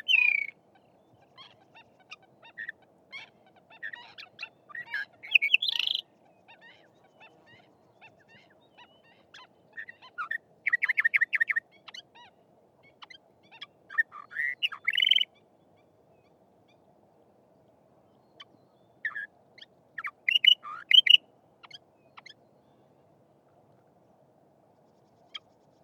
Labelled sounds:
Lesser Swamp Warbler (Acrocephalus gracilirostris)
- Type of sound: song